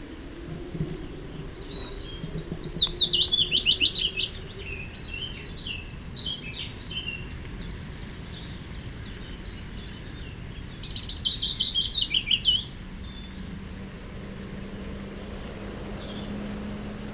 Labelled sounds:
Willow Warbler (Phylloscopus trochilus)
- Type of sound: song